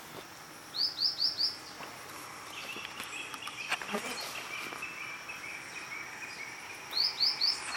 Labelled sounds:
White-lored Tyrannulet (Ornithion inerme)
- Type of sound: song
- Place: Sinop, MT 423 Rio de Maria, Mato Grosso, Brazil
- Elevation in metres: 360
- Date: 2023-02-19 7:28